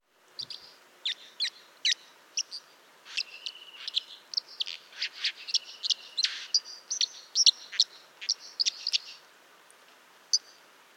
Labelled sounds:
White-throated Dipper (Cinclus cinclus)
- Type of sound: song
- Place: Utifällan, Lycksele Municipality, Västerbottens län, Sweden
- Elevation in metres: 170
- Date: 2020-02-19 11:00